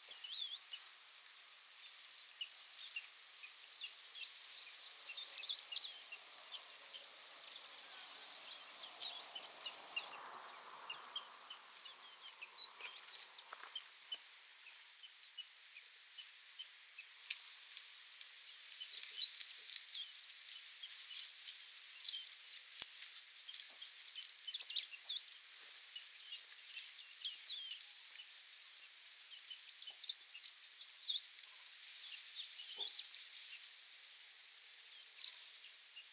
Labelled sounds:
Eurasian Penduline Tit (Remiz pendulinus)